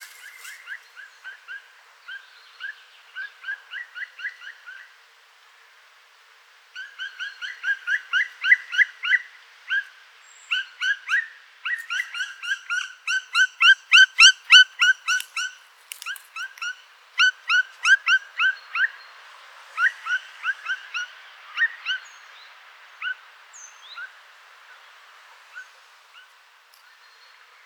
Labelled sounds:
Black Woodpecker (Dryocopus martius)
- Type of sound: flight call, song
- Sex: female, male
- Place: Tulcea, Comuna Ceatalchioi, Județul Tulcea, Romania
- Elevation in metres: 0
- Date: 2014-05-03 20:00